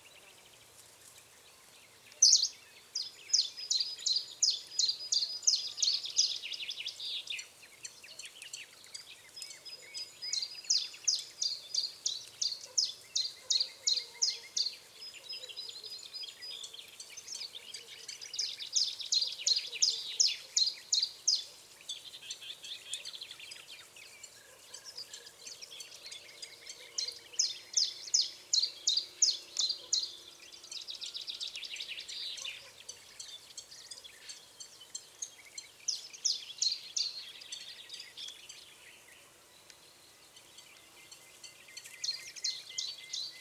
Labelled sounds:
Common Chiffchaff (Phylloscopus collybita)
- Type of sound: song